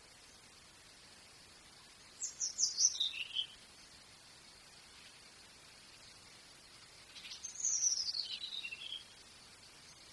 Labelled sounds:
Fulvous-chested Jungle Flycatcher (Cyornis olivaceus)
- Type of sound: song